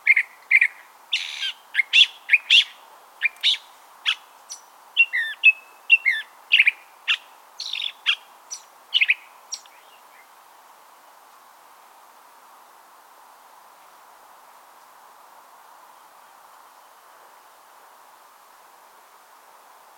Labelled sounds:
California Thrasher (Toxostoma redivivum)
- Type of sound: song